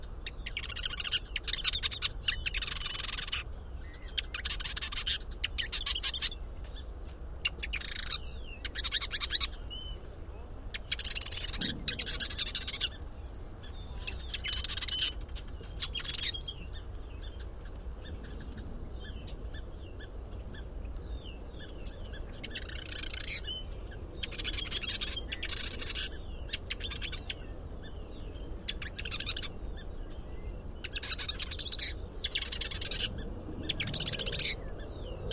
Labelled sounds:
Marsh Wren (Cistothorus palustris)
- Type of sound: song
- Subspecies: tolucensis
- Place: Ciénegas del Lerma, México, Mexico
- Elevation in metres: 2600
- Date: 2015-11-15 11:30